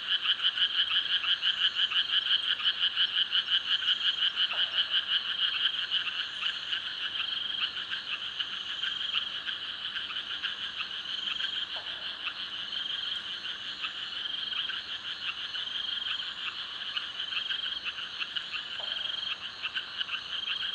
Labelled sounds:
Broad-palmed Frog (Litoria latopalmata)
- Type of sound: advertisement call